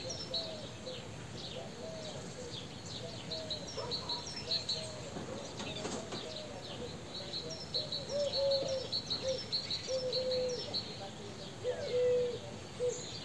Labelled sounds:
Great Tit (Parus major)